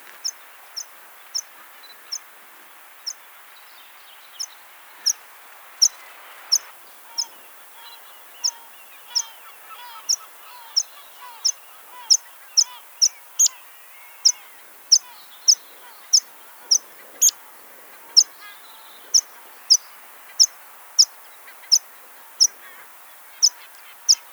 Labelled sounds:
Meadow Pipit (Anthus pratensis)
- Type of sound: call
- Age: adult
- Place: Helgoland Airport (near Helgoland), Schleswig-Holstein, Germany
- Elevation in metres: 0
- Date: 2021-06-24 09:55
- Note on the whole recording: calls intensive in its breeding revier